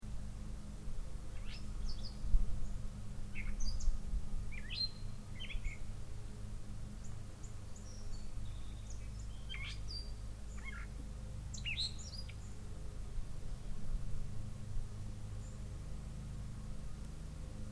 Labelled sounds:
Grey Catbird (Dumetella carolinensis)
- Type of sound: song
- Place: Cooley Covered Bridge (near Pittsford), Rutland County, Vermont, United States
- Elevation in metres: 120
- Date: 2017-08-14 13:00